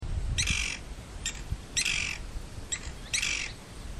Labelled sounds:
Green-barred Woodpecker (Colaptes melanochloros)
- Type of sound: call
- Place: Banhado do Maçarico region, Rio Grande, Rio Grande do Sul, Brazil
- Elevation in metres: 3
- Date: 2011-12-13 09:00
- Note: In tall shrubs amidst grasslands and wetlands